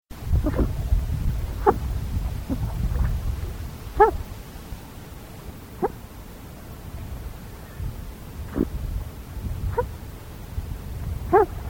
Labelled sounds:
Horned Coot (Fulica cornuta)
- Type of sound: call
- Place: Calama, Chile
- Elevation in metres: 2250
- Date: 1997-11-22 18:20
- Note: A bird on the nest. At 4000 m at Laguna Meñique near Calama. LNS #87699